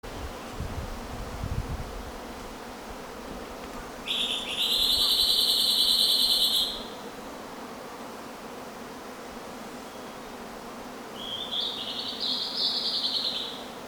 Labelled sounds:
Rufous Hawk-Cuckoo (Hierococcyx hyperythrus)
- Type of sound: song
- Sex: male
- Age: adult
- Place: Gorod Ussuriysk, Primorskiy kray, Russian Federation
- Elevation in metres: 260
- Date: 2015-06-19 10:30